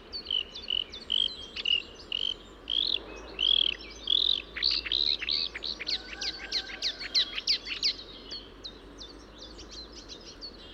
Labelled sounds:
Marsh Warbler (Acrocephalus palustris)
- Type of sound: song